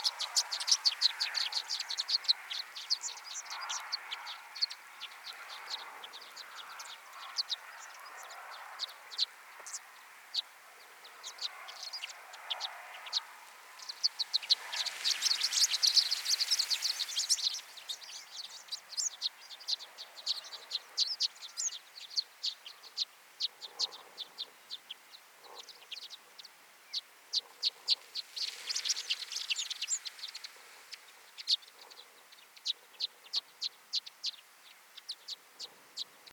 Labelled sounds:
Long-tailed Widowbird (Euplectes progne)
- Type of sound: call